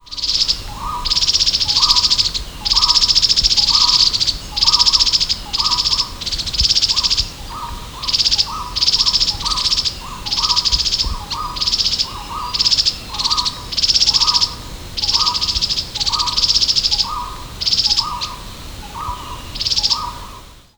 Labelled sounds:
Striated Yuhina (Staphida castaniceps)
- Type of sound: alarm call
- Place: Doi Inthanon National Park, KM 13, Thailand
- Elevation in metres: 550
- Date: 1991-03-22
- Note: Pair near nest. NB: exact location may have been higher up the mountain than km 13